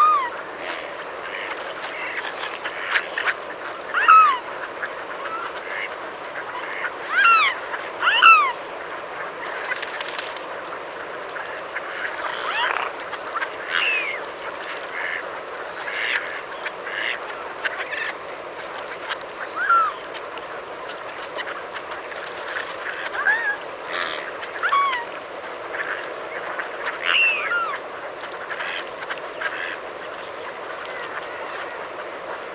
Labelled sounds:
Mute Swan (Cygnus olor)
- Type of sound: song